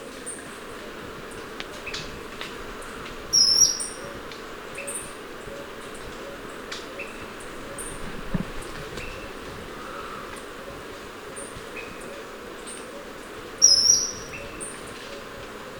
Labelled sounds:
Ochre-lored Flatbill (Tolmomyias flaviventris)
- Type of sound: song
- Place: Rincon Mosquito, Mingueo, Dibulla, La Guajira, Colombia
- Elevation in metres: 50
- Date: 2015-12-09 10:30
- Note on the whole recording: Bosque seco, franja de vegetacion a orillas de una pequena quebrada, rodeada por potreros enmalezados